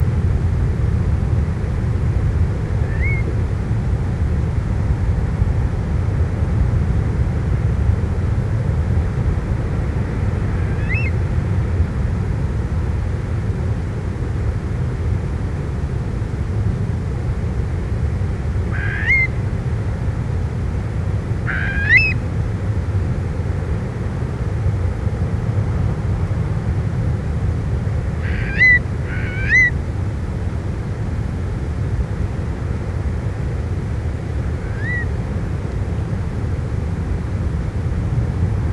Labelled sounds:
Eurasian Curlew (Numenius arquata)
- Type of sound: nocturnal flight call
- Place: Tory Island, County Donegal, County Donegal, Ireland
- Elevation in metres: 10
- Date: 2021-09-14 03:30